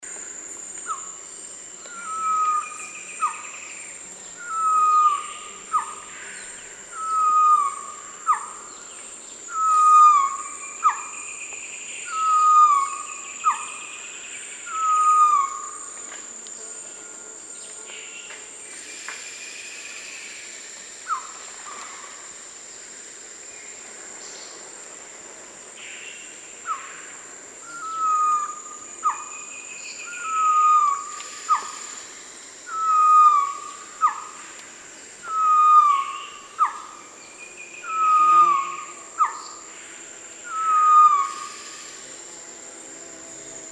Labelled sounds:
Pavonine Quetzal (Pharomachrus pavoninus)
- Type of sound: song
- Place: Cristalino Jungle Lodge, MT, Brazil
- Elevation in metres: 250
- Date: 2003-11-29 07:34
- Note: Terra firme forest. Male. After playback